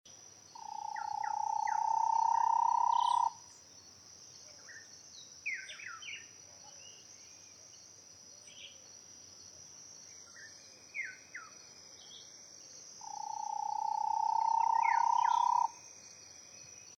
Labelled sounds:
White-breasted Tapaculo (Eleoscytalopus indigoticus)
- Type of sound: song
- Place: Rio Preto, Itanhaém, São Paulo, Brazil
- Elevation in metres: 20
- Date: 2016-12-21 08:00